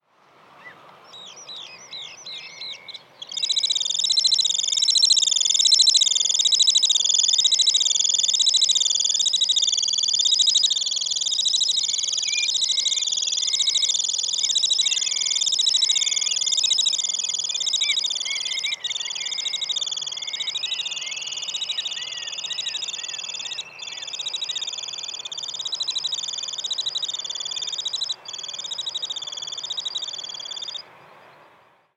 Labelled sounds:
Temminck's Stint (Calidris temminckii)
- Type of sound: song
- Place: Stekenjokk, Lappland, Sweden
- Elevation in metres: 800
- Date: 2020-06-11 04:00